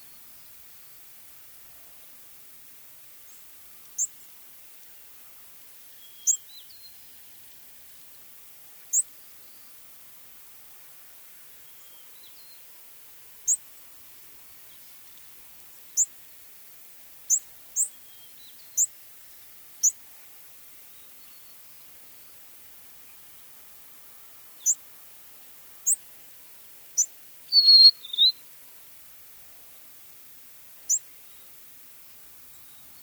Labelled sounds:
White-crowned Sparrow (Zonotrichia leucophrys)